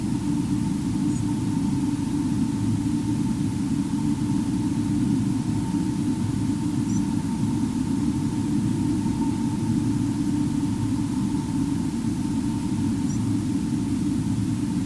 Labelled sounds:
European Robin (Erithacus rubecula)
- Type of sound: nocturnal flight call
- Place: Ireland (near Waterford), Kilkenny, County Kilkenny, Ireland
- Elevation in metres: 40
- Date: 2020-05-09 00:50